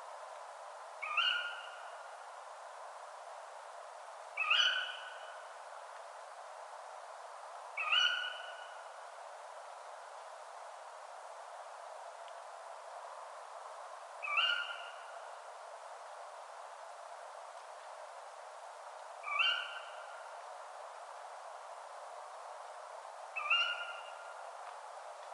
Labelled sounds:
Tawny Owl (Strix aluco)
- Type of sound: call